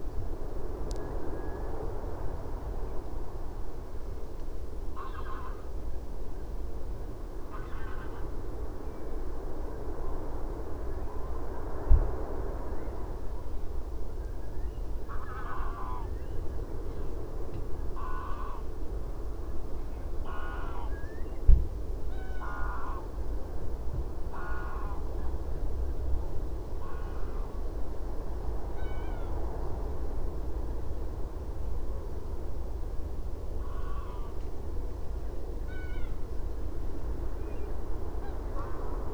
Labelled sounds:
Greylag Goose (Anser anser)
- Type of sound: call